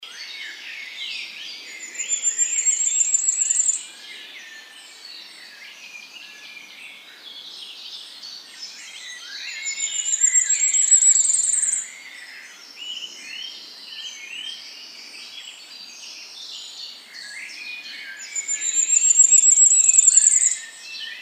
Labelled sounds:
Common Firecrest (Regulus ignicapilla)
- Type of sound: song
- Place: Leverkusen, NSG Wupperhänge ..., Germany
- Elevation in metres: 80
- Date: 2019-06-11 12:05